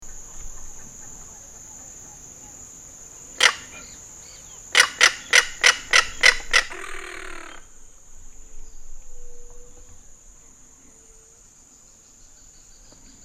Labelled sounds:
Crested Caracara (Caracara plancus)
- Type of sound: song
- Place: Estancia La Asunta, Beni Department, Bolivia
- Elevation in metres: 170
- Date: 2013-05-16 08:00
- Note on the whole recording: Perched in a tree at close distance from a dead cow, song display, videotaped event